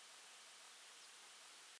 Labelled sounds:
Western Yellow Wagtail (Motacilla flava)
- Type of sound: nocturnal flight call
- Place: Solsonès (near Solsona), Lleida, Catalunya, Spain
- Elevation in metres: 700
- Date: 2020-09-12 07:00